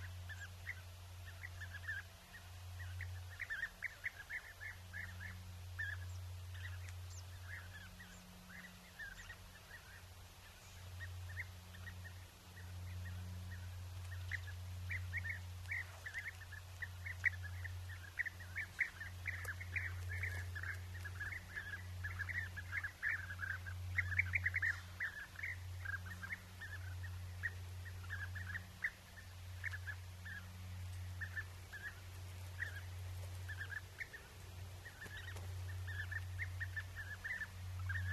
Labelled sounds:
European Bee-eater (Merops apiaster)